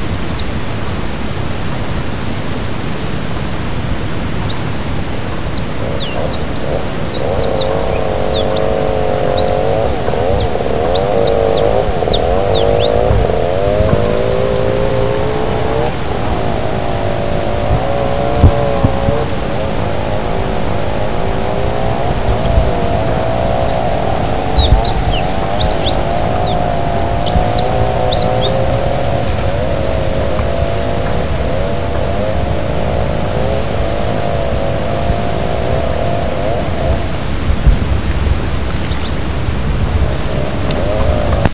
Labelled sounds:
Everett's White-eye (Zosterops everetti)
- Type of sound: call